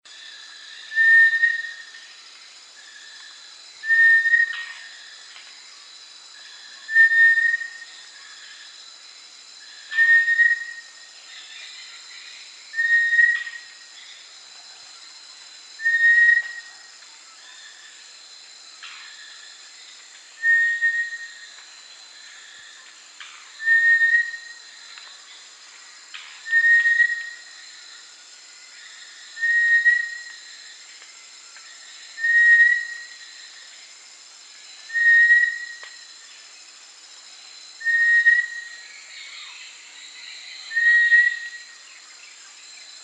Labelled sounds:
Cinereous Tinamou (Crypturellus cinereus)
- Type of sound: song
- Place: Reserva Biológica do Jarú, Ji-Paraná, Rondônia, Brazil
- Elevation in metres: 250
- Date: 2006-09-10 17:35
- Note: DCB 547-4A